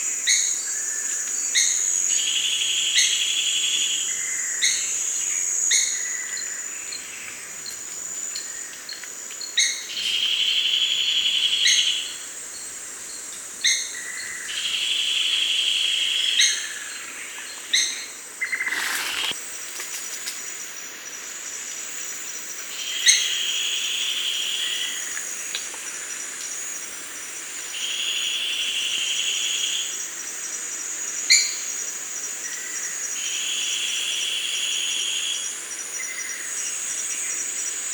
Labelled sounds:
White-bellied Tody-Tyrant (Hemitriccus griseipectus)
- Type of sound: call